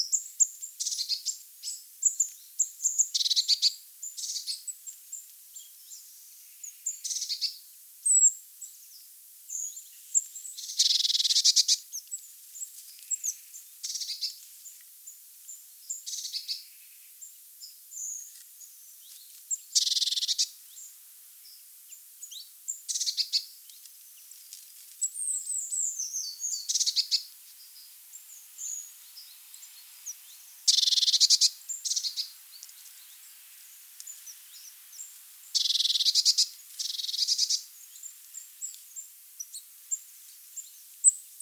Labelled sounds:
Eurasian Blue Tit (Cyanistes caeruleus)